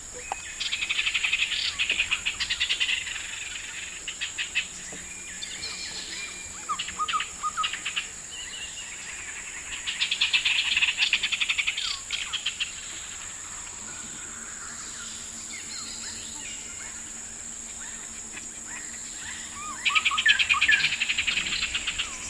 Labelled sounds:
Bold-striped Tit-Babbler (Mixornis bornensis)
- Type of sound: call
- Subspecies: montanus
- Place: Lower Kinabatangan River, Sabah, Borneo, Malaysia
- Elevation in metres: 10
- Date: 2013-08-21 08:00